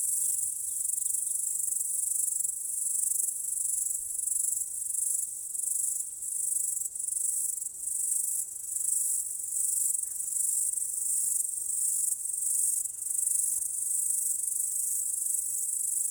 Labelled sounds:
Calabrian Green Bush-cricket (Tettigonia silana)
- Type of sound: calling song